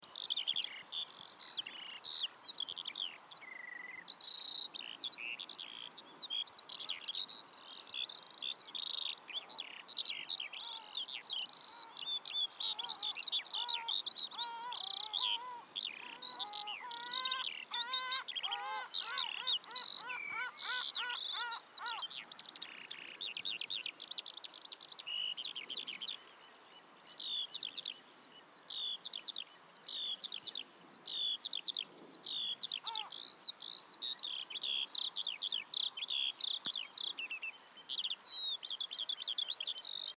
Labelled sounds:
Eurasian Skylark (Alauda arvensis)
- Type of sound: song
- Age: adult
- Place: Bridge to Vlasici near Dinjiska, Croatia
- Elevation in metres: 0
- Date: 2022-05-26 08:52